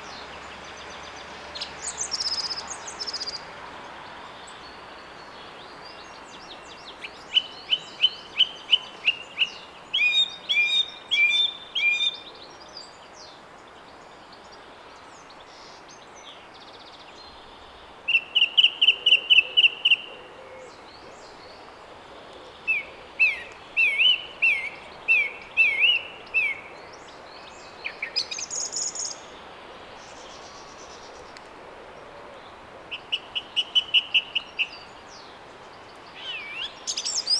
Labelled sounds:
Song Thrush (Turdus philomelos)
- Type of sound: song